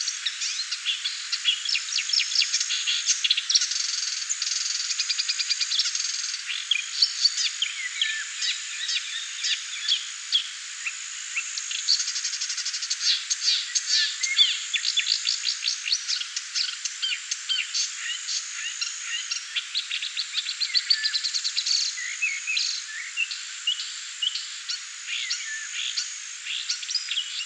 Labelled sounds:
Marsh Warbler (Acrocephalus palustris)